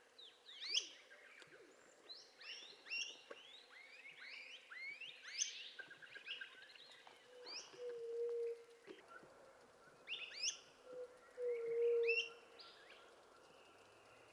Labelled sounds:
Nutting's Flycatcher (Myiarchus nuttingi)
- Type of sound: dawn song